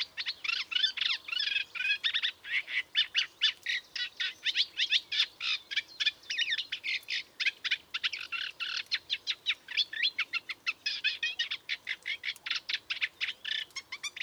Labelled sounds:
Eurasian Reed Warbler (Acrocephalus scirpaceus)
- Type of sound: song